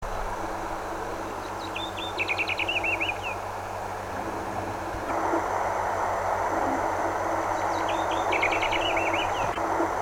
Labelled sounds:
Willow Warbler (Phylloscopus trochilus)
- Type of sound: song
- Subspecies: yakutensis
- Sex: male
- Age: adult
- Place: Khonuu, Momskiy Natsional'nyy Ulus, Sakha Republic, Russian Federation
- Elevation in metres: 220
- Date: 2018-05-18 10:30
- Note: Taken from a video file of a bird shot by I. Fedorov